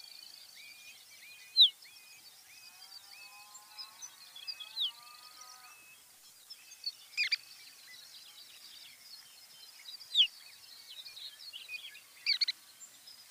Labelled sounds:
Chestnut-collared Longspur (Calcarius ornatus)